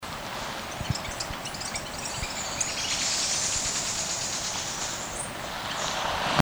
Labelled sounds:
Black-eared Hemispingus (Sphenopsis melanotis)
- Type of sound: Song
- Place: Cabañas San Isidro, Cosanga, Napo, Ecuador
- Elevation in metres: 2000
- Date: 1998-10-14